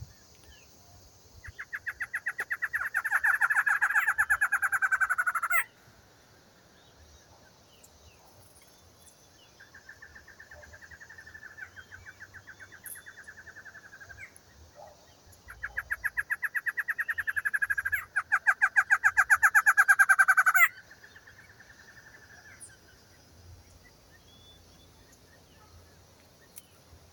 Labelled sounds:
Barred Antshrike (Thamnophilus doliatus)
- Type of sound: song
- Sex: female, male
- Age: adult
- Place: El Valle de Antón, Coclé Province, Panama
- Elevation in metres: 600
- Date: 2022-07-16 13:45
- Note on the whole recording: Two pairs of Barred Antshrikes singing here. One pair was within 1.5 m of me. I'm quite sure I remember correctly that the male started the duets and the female finished them